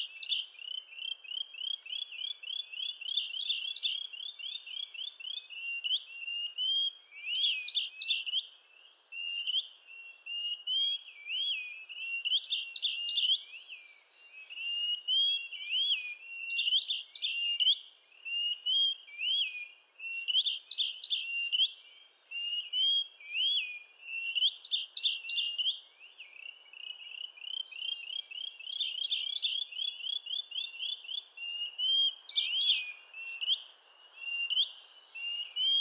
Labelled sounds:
Greater Pewee (Contopus pertinax)
- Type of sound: dawn song